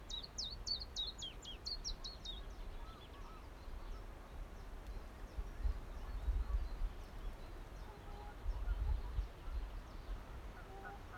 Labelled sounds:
Willow Warbler (Phylloscopus trochilus)
- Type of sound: aberrant, song
- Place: Great Britain (near Shereford), Norfolk, England, United Kingdom
- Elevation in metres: 40
- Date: 2020-04-19 11:30